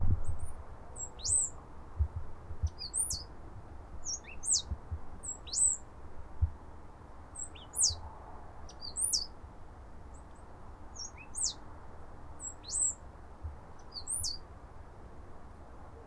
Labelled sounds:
Grey-browed Brushfinch (Arremon assimilis)
- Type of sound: song
- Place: Reserva Natural Parque Jaime Duque, Colombia
- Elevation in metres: 2700
- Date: 2019-03-17 09:00